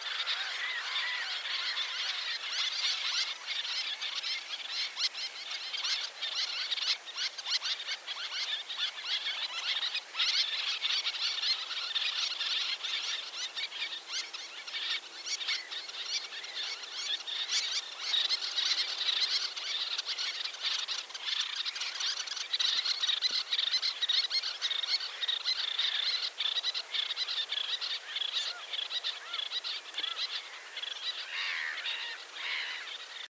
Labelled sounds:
Little Tern (Sternula albifrons)
- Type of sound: flight call